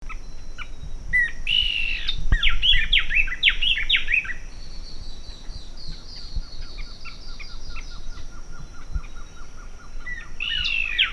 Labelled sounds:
Riparian Antbird (Cercomacroides fuscicauda)
- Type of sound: call, song
- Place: Ramal Seringal Cachoeira, Xapuri, Acre, Brazil
- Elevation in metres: 260
- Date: 2013-06-23 06:30